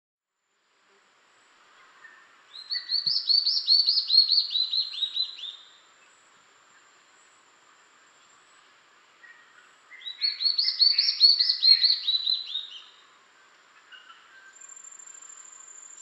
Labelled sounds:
Spot-backed Antbird (Hylophylax naevius)
- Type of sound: song
- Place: Mozeskreek area, W Suriname, Suriname
- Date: 2014-03-13 08:45